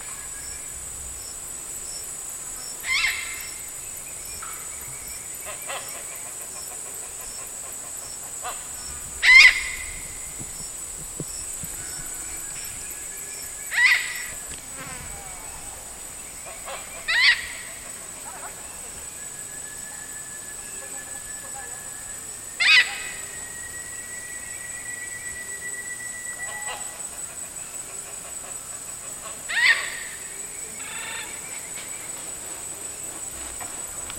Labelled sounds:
Eclectus Parrot (Eclectus roratus)
- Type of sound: call